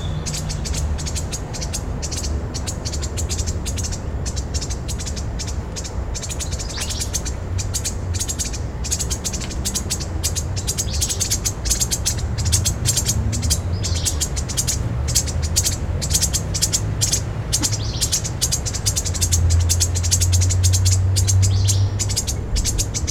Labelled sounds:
Cabanis's Wren (Cantorchilus modestus)
- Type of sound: call